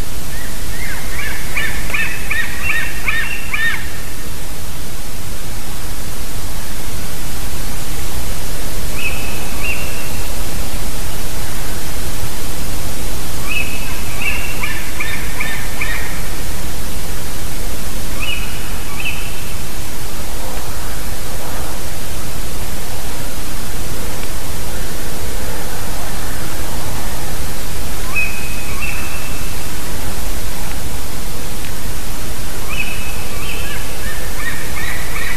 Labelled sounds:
White-tailed Eagle (Haliaeetus albicilla)